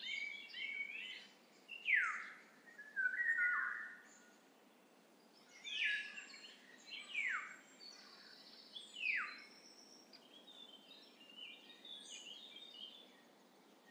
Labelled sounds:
Eurasian Golden Oriole (Oriolus oriolus)